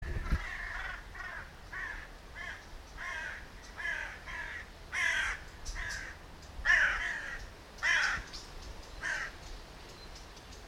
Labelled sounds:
Hooded Crow (Corvus cornix)
- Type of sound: call
- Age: adult
- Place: Eğirdir, Eğirdir, Isparta, Turkey
- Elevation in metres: 900
- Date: 2021-07-15 10:52
- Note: A pair of hooded crow were defending their territory